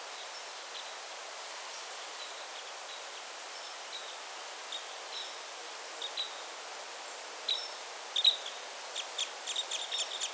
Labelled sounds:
Red Crossbill (Loxia curvirostra)
- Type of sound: call
- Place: Baikal Ringing Station, Tankhoy, Irkutsk, Russian Federation
- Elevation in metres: 440
- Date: 2018-05-15 08:16
- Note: Volume increase and high pass filter used. Bird flock on migration - flyby